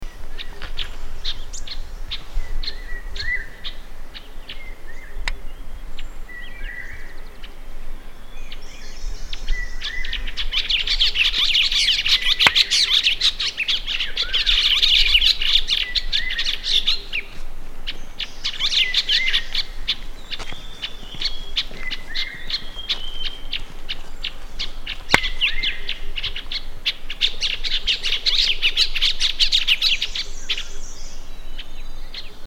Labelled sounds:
Ashy Drongo (Dicrurus leucophaeus)
- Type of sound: call
- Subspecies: hopwoodi
- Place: Eaglenest Wildlife Sanctuary, Arunachal Pradesh, India
- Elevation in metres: 2000
- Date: 2012-04-22 11:30
- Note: Two birds interacting